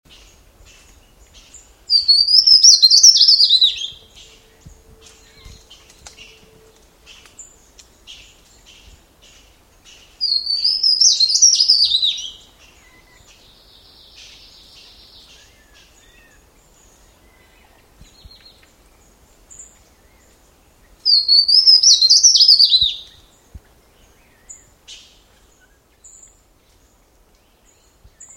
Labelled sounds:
Scaly-breasted Cupwing (Pnoepyga albiventer)
- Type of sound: song
- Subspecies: albiventer
- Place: Mount Victoria, Myanmar
- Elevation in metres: 2800
- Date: 2013-11-17 11:00